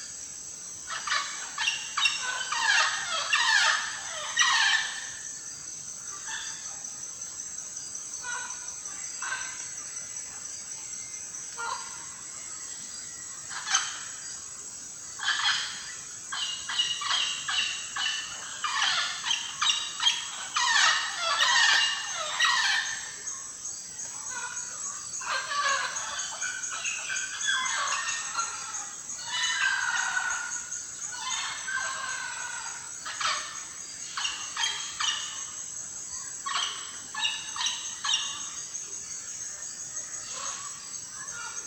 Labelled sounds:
Southern Mealy Amazon (Amazona farinosa)
- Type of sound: song